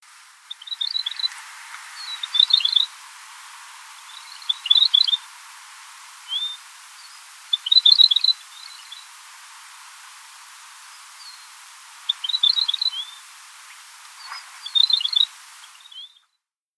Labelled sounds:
Large-billed Lark (Galerida magnirostris)
- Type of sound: song
- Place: Bedford, Eastern Cape, South Africa
- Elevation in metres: 650
- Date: 2017-09-17 09:09